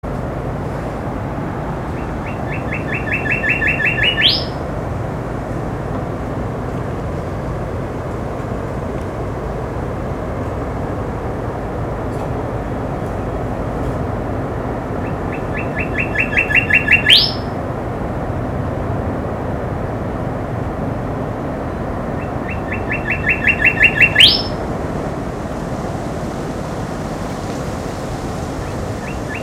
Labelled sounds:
Mangrove Whistler (Pachycephala cinerea)
- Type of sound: call, song
- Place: Tambon Sam Roi Yot, Amphoe Sam Roi Yot, Chang Wat Prachuap Khiri Khan, Thailand
- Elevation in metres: 10
- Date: 2016-01-22 08:30